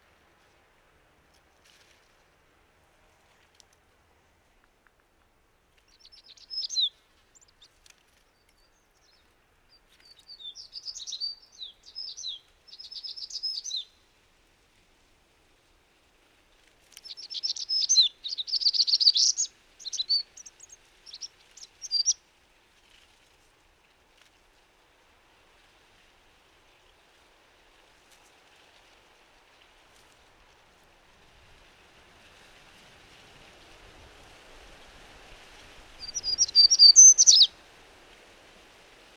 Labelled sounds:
Hermit Warbler (Setophaga occidentalis)
- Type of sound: song